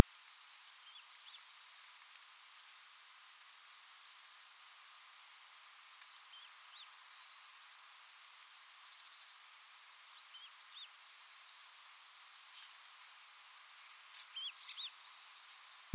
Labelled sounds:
Woodlark (Lullula arborea)
- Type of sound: flight call
- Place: Maarn, Utrechtse Heuvelrug, Utrecht, Netherlands
- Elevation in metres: 30
- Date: 2018-09-10 09:30